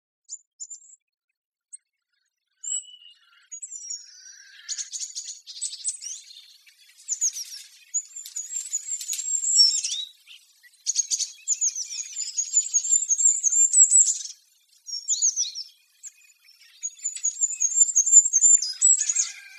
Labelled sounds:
Goldcrest (Regulus regulus)
- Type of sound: song
- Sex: male
- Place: Laarne, East Flanders, Flemish Region, Belgium
- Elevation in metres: 10
- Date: 2007-01-14 10:00
- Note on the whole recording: Locatie: Kalkendorp, woongebied met tuinen